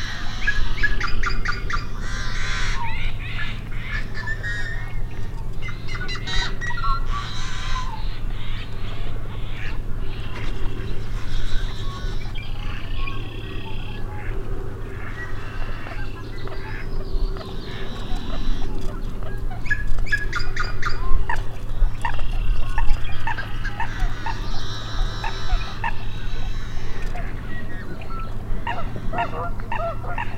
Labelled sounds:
Yellow-headed Blackbird (Xanthocephalus xanthocephalus)
- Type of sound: song